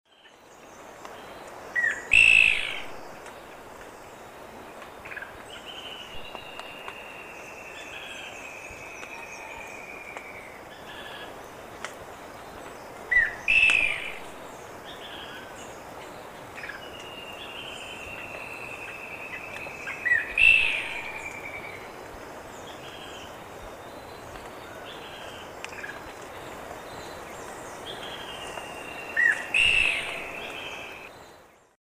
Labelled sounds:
Riparian Antbird (Cercomacroides fuscicauda)
- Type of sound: song
- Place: Napo: Tena, Ecuador
- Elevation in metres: 500
- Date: 1998-08-06